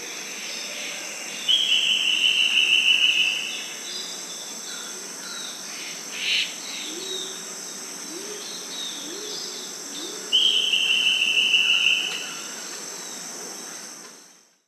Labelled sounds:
White-throated Treecreeper (Cormobates leucophaea)
- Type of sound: song